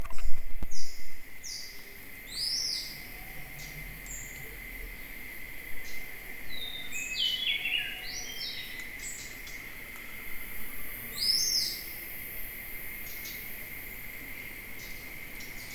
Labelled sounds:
Double-toothed Kite (Harpagus bidentatus)
- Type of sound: call
- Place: Palenque, Chiapas, Mexico
- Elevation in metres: 300
- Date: 2019-06-23 07:30
- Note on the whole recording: Two birds calling from tree canopy